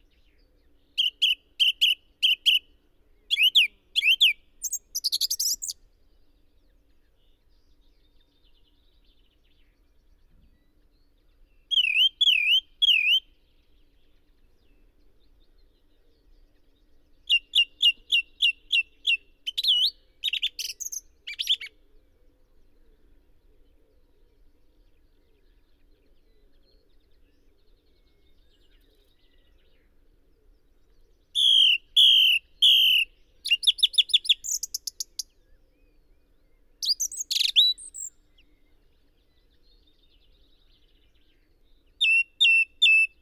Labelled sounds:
Song Thrush (Turdus philomelos)
- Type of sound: song